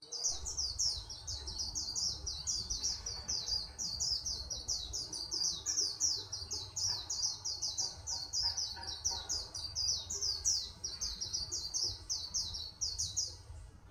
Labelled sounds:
Swinhoe's White-eye (Zosterops simplex)
- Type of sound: song
- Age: adult
- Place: Xia Men Shi, Fu Jian Sheng, China
- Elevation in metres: 0
- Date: 2023-04-25 16:18